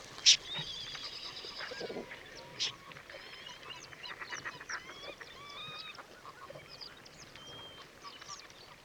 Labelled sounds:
Pin-tailed Snipe (Gallinago stenura)
- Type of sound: flight call
- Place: Zavkhan, Uvs, Mongolia
- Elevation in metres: 1100
- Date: 2022-09-05 18:30